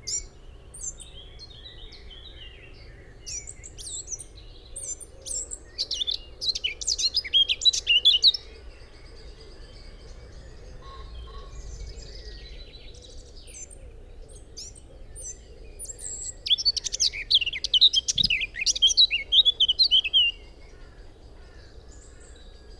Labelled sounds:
Eurasian Blackcap (Sylvia atricapilla)
- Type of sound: song